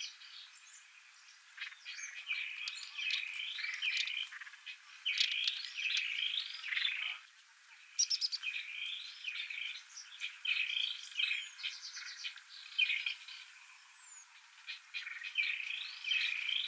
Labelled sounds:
Hunter's Cisticola (Cisticola hunteri)
- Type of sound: song